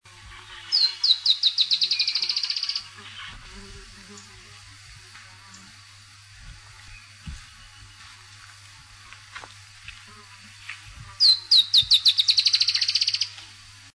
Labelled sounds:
Dusky-tailed Antbird (Drymophila malura)
- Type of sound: call
- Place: Reserva Guaraní, Misiones, -26.55, -54.13, Argentina
- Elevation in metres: 460
- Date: 1999-03-31 08:00